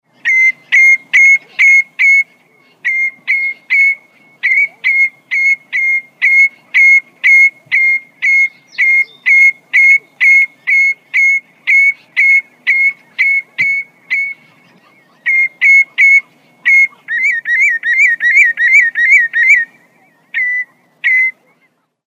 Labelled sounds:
Common Redshank (Tringa totanus)
- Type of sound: song
- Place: Grindøya, Tromsø, Troms, Norway
- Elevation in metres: 0
- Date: 1969-05-01 08:00